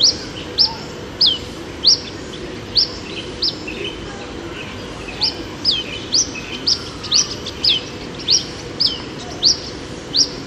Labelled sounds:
Brown-throated Sunbird (Anthreptes malacensis)
- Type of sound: song